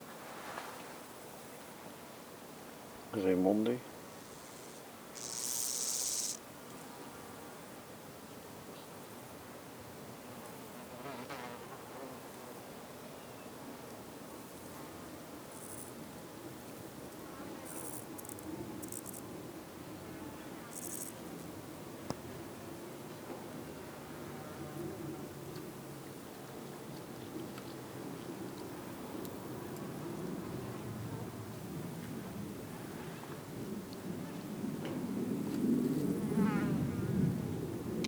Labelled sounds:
Omocestus raymondi
- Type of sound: calling song
- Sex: male
- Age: adult
- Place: (Extremadura - Cáceres); Collado del Pozo de la Nieve, 2016-06-30 loc 1, Spain
- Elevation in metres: 1555
- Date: 2016-06-30 13:17